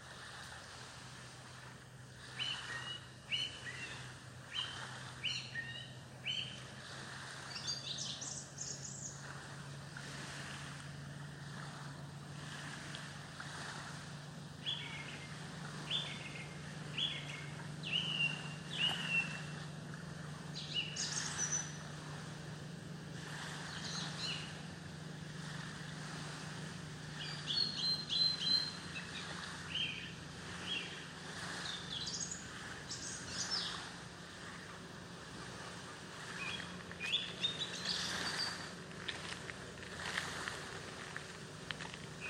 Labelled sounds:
Song Thrush (Turdus philomelos)
- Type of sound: song